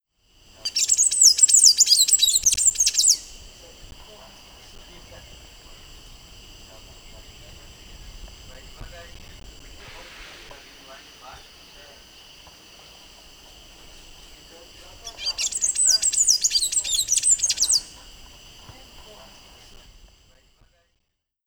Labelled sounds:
Palm Tanager (Thraupis palmarum)
- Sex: male
- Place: Reserva Florestal Adolpho Ducke, Manaus, Amazonas, Brazil
- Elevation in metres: 80
- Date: 2019-03-22 09:00